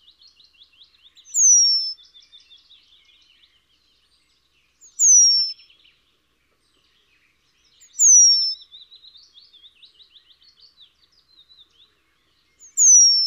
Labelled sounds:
Eurasian Penduline Tit (Remiz pendulinus)
- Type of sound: call